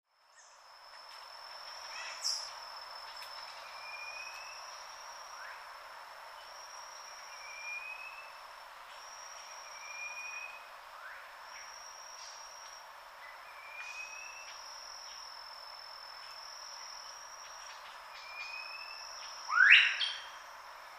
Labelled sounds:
Whistling Fruit Dove (Ptilinopus layardi)
- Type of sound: song
- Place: Vunisea - Namara Road, Kadavu, Fiji
- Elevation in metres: 100
- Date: 2012-06-28 10:12
- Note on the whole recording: Natural vocalisation. A series of calls. Bird typically sitting still and well hidden about 10 m high in a tree. Recording equipment: Telinga pro 7 stereo dat mic, sound devices 702